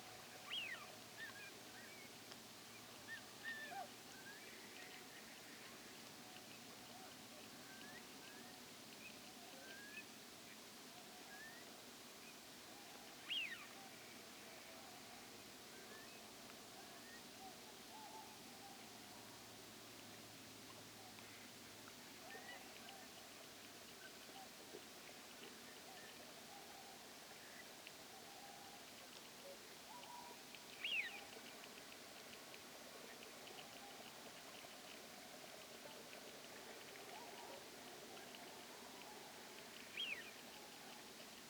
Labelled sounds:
Eurasian Wigeon (Mareca penelope)
- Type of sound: nocturnal flight call
- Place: Radonvilliers, Aube, Grand Est, France
- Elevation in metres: 140
- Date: 2022-01-01 00:00